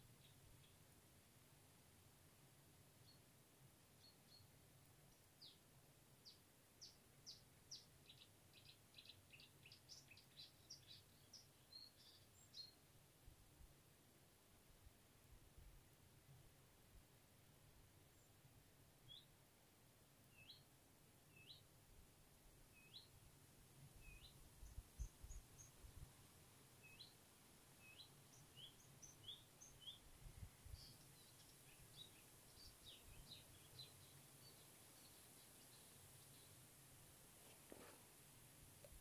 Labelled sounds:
Marsh Warbler (Acrocephalus palustris)
- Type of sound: song